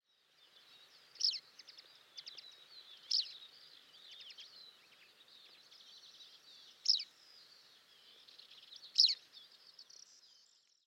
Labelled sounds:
Tawny Pipit (Anthus campestris)
- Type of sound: call
- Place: Tudela (near Arguedas), Navarre, Navarre, Spain
- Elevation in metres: 300
- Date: 2022-04-12 10:30